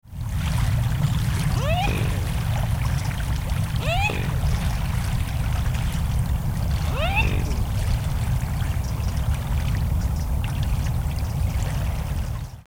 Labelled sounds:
Mute Swan (Cygnus olor)
- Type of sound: call
- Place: Send, Surrey, England, United Kingdom
- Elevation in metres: 20
- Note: calls of one of two adults with juveniles